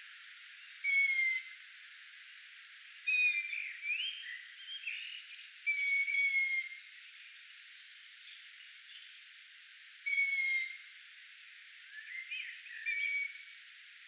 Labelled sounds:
Long-eared Owl (Asio otus)
- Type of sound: begging call